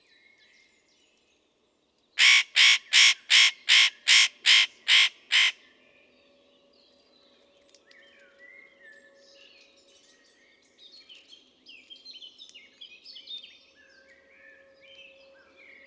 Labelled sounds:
Spotted Nutcracker (Nucifraga caryocatactes)
- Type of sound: call